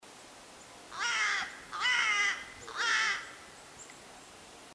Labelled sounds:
American Crow (Corvus brachyrhynchos)
- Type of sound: call
- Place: Kinross Charter Township, Chippewa County, Michigan, United States
- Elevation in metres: 220
- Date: 2016-04-29 13:00
- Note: In a pine forest around feeders area. Editing: None. Equipment: Olympus WS-822 digital recorder with Audio-technica ATR 6550 shotgun